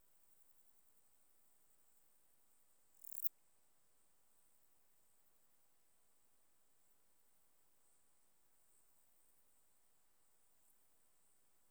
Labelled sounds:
Stal's Saddle Bush-cricket (Lluciapomaresius stalii)